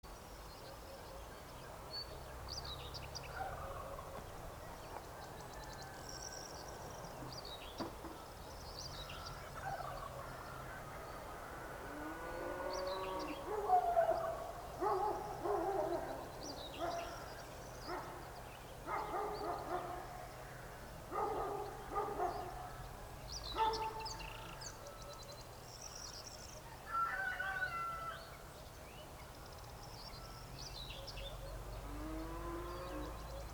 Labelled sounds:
Common Whitethroat (Curruca communis)
- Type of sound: song
- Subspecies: icterops
- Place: Lerik, Ardabil Province, Azerbaijan
- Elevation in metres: 2200
- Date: 2019-04-10 06:00